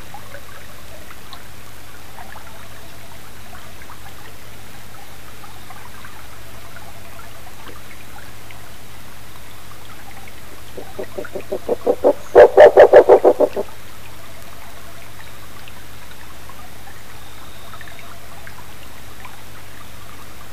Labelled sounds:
Rusty-barred Owl (Strix hylophila)
- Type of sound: song